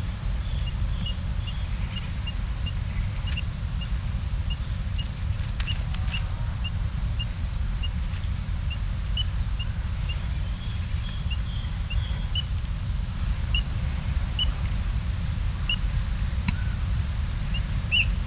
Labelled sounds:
Eurasian Bullfinch (Pyrrhula pyrrhula)